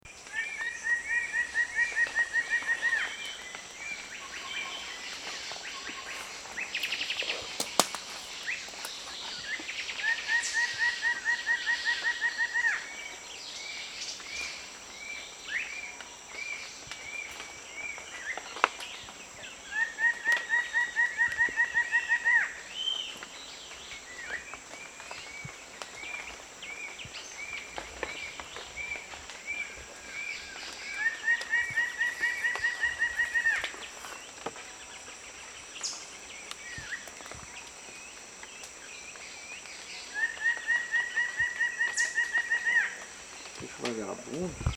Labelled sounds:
Plain-winged Antshrike (Thamnophilus schistaceus)
- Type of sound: song
- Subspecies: schistaceus
- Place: Rio Chandless - Parque Estadual Chandless, Manoel Urbano - Acre, Brazil
- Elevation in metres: 180
- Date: 2019-05-07 07:00